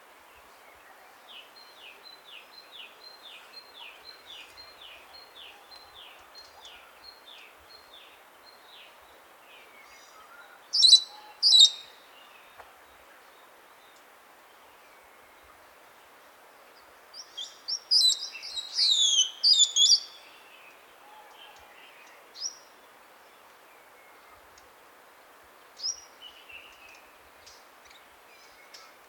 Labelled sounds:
Yellow-fronted Parrot (Poicephalus flavifrons)
- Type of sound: call